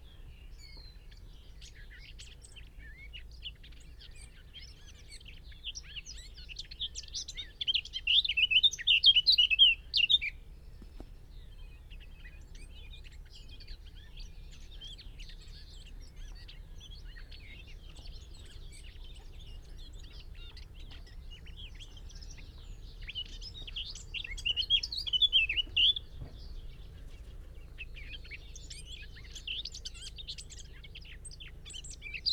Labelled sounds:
Eurasian Blackcap (Sylvia atricapilla)